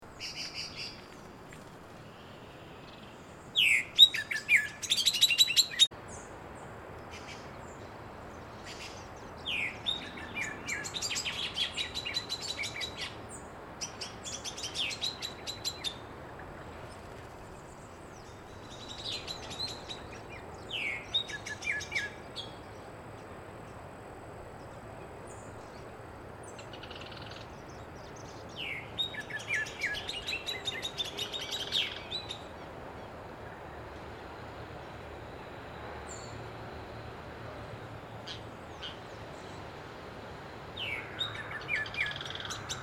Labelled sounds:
Blue-grey Saltator (Saltator coerulescens)
- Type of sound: call, song
- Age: adult
- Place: Foz do Iguaçu, Foz do Iguaçu, Paraná, Brazil
- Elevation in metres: 200
- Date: 2020-05-16 09:30